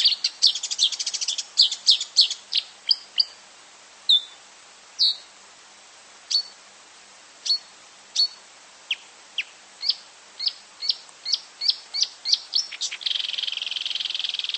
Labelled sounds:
Marsh Warbler (Acrocephalus palustris)
- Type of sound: song